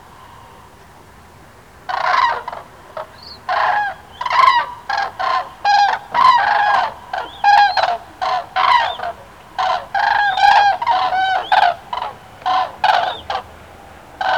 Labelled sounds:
Common Crane (Grus grus)
- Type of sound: nocturnal flight call